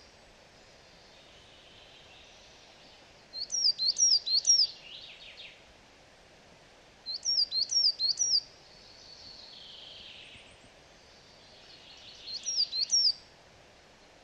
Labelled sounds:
Coal Tit (Periparus ater)
- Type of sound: song